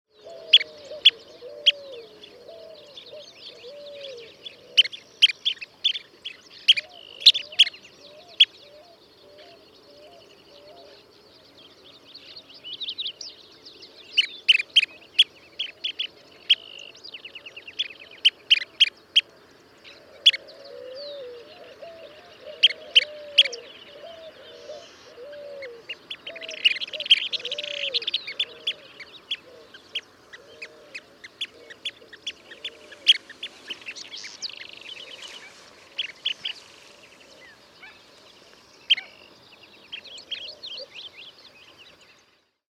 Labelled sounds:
Collared Plover (Charadrius collaris)
- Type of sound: call
- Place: Plata Lagoon east of La Para, Mar Chiquita, Córdoba, Argentina
- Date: 2013-10-29 10:00